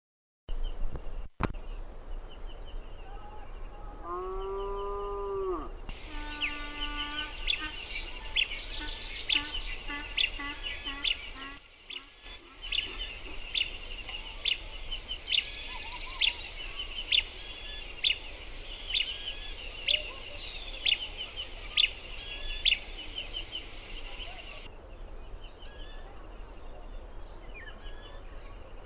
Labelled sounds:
Lesser Honeyguide (Indicator minor)
- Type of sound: song
- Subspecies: teitensis
- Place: Wondo Genet uplands, Ethiopia
- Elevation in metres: 2000
- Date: 2011-11-17 09:35
- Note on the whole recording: Bird in a distance, with lots of other sounds around (donkey, people, birds) Subspecies fide HBW